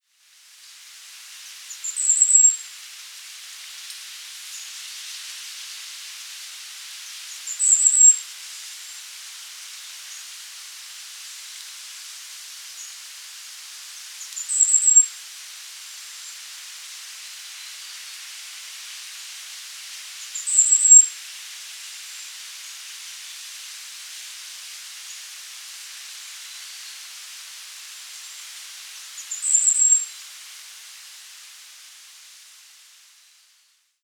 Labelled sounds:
Sulawesi Bush Warbler (Locustella castanea)
- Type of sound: song
- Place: Gunung Ambang, Sulawesi, Indonesia
- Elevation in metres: 1400
- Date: 2023-07-28 09:44
- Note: In the area of thick elephant grass on wet/mossy substrate just before reaching the barren volcano area